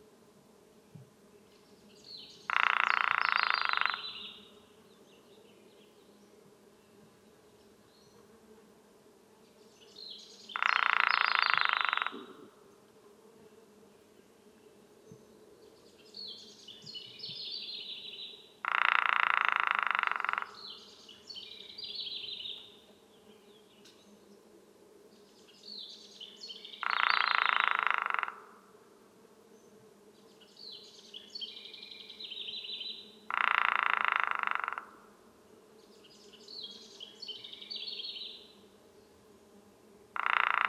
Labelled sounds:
Hairy Woodpecker (Leuconotopicus villosus)
- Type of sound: drumming